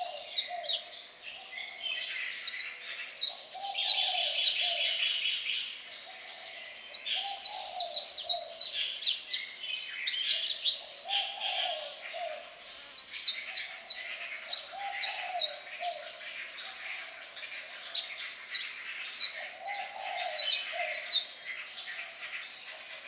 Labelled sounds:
Swinhoe's White-eye (Zosterops simplex)